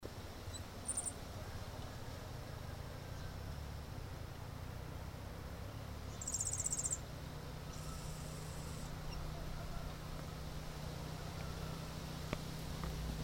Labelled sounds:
Yellow-faced Grassquit (Tiaris olivaceus)
- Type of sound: song
- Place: El Tizatillo, near Tegucigalpa, Honduras
- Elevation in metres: 1300
- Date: 2015-10-31 03:00